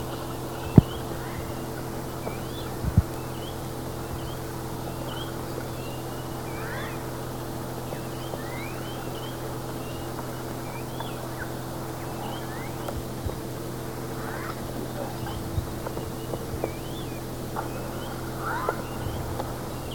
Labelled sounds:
Greater Pewee (Contopus pertinax)
- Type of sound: call
- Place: Panuco Road, Sinaloa, Mexico
- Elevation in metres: 650
- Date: 2005-12-24 10:00
- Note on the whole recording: sounds like "toledo"